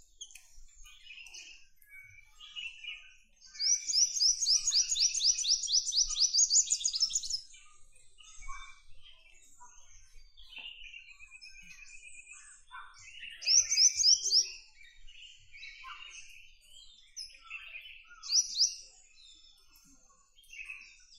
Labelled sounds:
Purple Sunbird (Cinnyris asiaticus)
- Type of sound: call